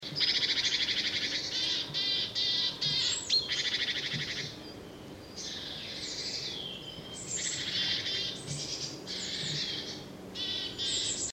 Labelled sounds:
Willow Tit (Poecile montanus)
- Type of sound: call
- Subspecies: kleinschmidti
- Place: Buttermere, Hampshire, England, United Kingdom
- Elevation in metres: 220
- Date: 2016-02-29 13:00